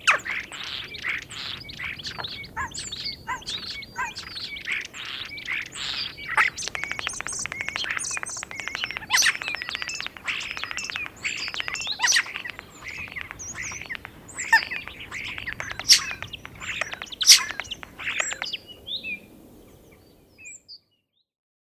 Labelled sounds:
Common Starling (Sturnus vulgaris)
- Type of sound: song